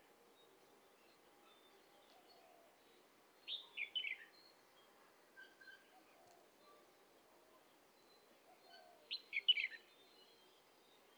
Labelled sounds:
Red-whiskered Bulbul (Pycnonotus jocosus)